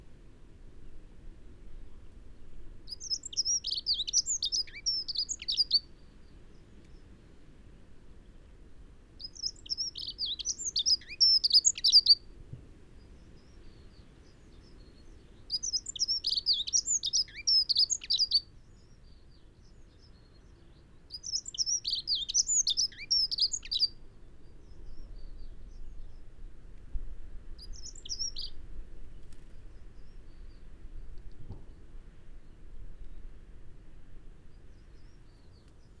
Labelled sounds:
Dunnock (Prunella modularis)
- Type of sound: song
- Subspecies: occidentalis
- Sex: male
- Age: adult
- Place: Ryedale District, (near Helperthorpe), North Yorkshire, England, United Kingdom
- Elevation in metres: 80
- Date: 2021-03-27 08:11